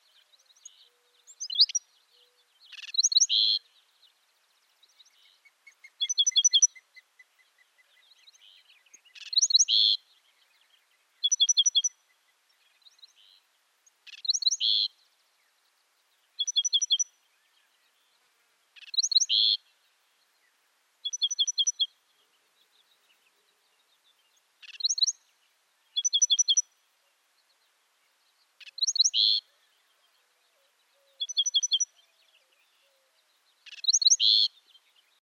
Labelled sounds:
Black-throated Sparrow (Amphispiza bilineata)
- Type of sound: song